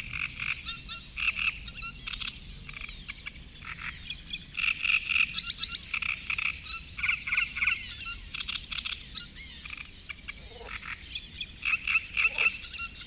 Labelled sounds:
Marsh Frog (Pelophylax ridibundus)
- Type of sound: advertisement call